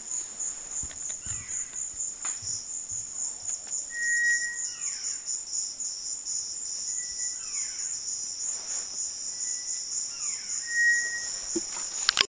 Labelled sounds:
Cinereous Tinamou (Crypturellus cinereus)
- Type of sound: song